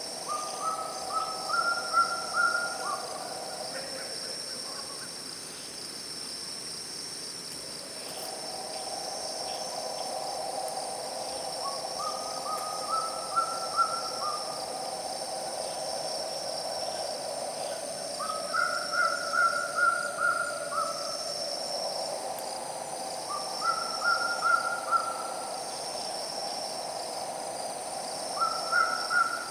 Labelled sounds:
Pale-vented Bush-hen (Amaurornis moluccana)
- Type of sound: song